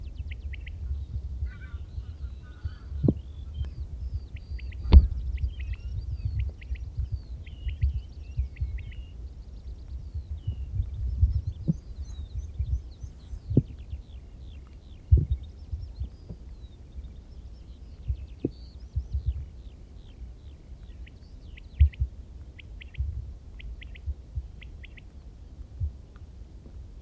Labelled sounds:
Common Quail (Coturnix coturnix)
- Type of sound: song
- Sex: male
- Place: Herdla, Askøy, Vestland, Norway
- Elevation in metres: 20
- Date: 2021-05-23 06:30